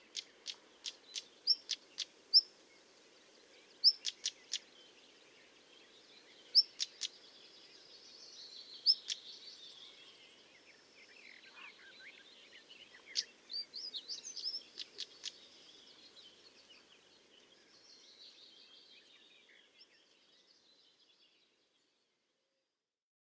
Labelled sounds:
Black Redstart (Phoenicurus ochruros)
- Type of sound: alarm call
- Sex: male
- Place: Baggebo industriområde, Tibro, Västra Götalands län, Sweden
- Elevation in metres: 110
- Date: 2016-07-03 04:24